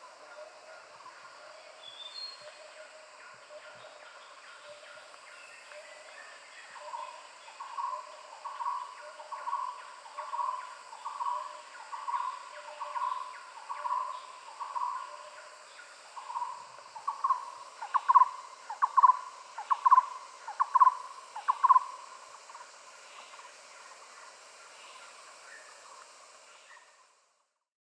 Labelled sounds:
Black-browed Barbet (Psilopogon oorti)
- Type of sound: song